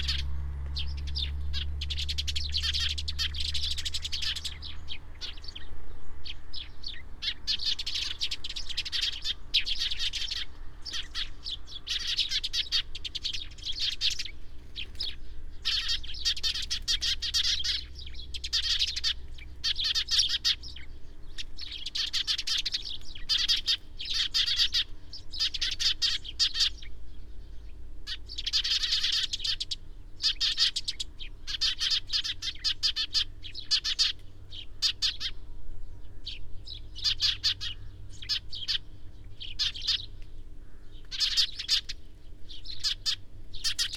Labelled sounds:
Eurasian Tree Sparrow (Passer montanus)
- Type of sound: call